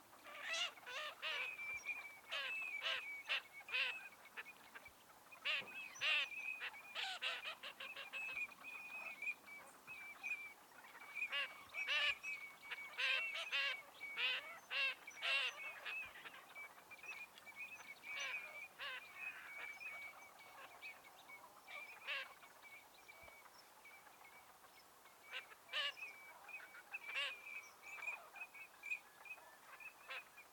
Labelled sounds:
Eurasian Teal (Anas crecca)
- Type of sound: call
- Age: adult
- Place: Goulven, Finistere, Brittany, France
- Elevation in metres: 0
- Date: 2021-01-08 12:26